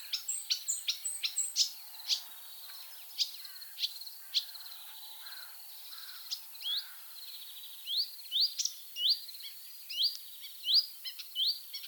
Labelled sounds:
Marsh Warbler (Acrocephalus palustris)
- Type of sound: song